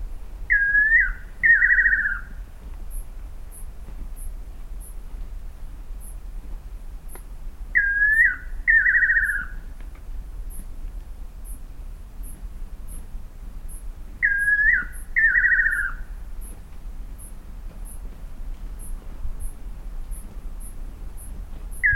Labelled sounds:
Black-shouldered Nightjar (Caprimulgus nigriscapularis)
- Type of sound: song